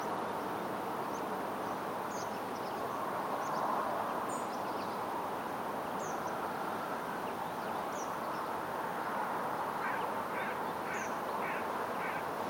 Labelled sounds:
Tree Pipit (Anthus trivialis)
- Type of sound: flight call
- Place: Hervester Bruch, Dorsten (Recklinghausen), Germany
- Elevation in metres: 30
- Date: 2022-10-09 09:00